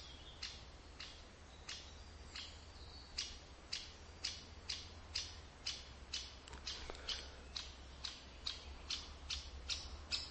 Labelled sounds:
Great Spotted Woodpecker (Dendrocopos major)